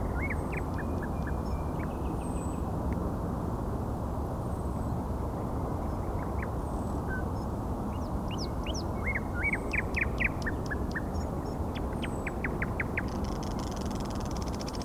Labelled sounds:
Thrush Nightingale (Luscinia luscinia)
- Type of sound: song